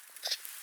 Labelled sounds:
Common Snipe (Gallinago gallinago)
- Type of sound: alarm call, call, flight call
- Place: Dresden, Saxony, Germany
- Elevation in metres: 110
- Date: 2024-01-14 10:54